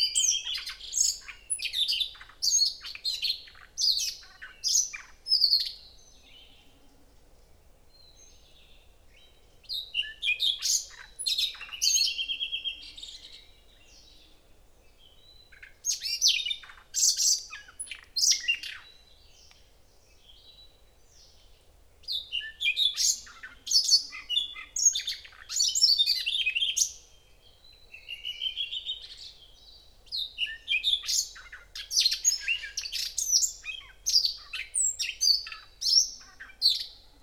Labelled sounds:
Siberian Rubythroat (Calliope calliope)
- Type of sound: song